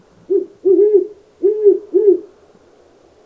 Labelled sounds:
Great Horned Owl (Bubo virginianus)
- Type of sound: song
- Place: Hereford, Cochise County, Arizona, United States
- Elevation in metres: 1500
- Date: 2020-01-15 01:30
- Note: Noise reduction used. Bird singing from non-native pine